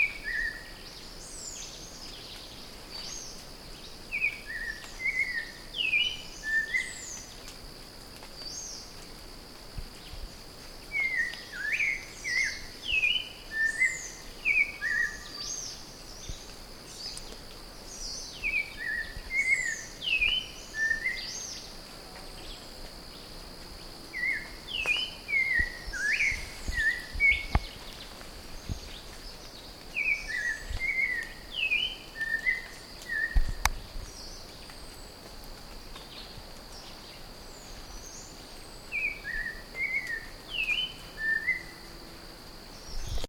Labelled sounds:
Clay-colored Thrush (Turdus grayi)
- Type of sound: song